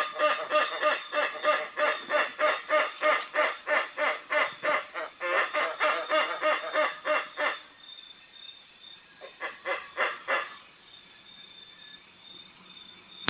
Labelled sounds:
Blyth's Hornbill (Rhyticeros plicatus)